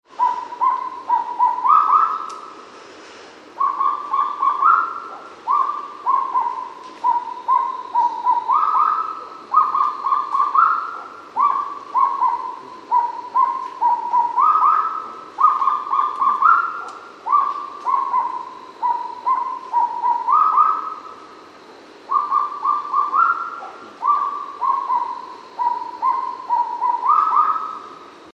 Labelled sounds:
Kagu (Rhynochetos jubatus)
- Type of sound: song
- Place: Parc Provincial de La Riviere bleue, New Caledonia, France
- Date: 2009-07-01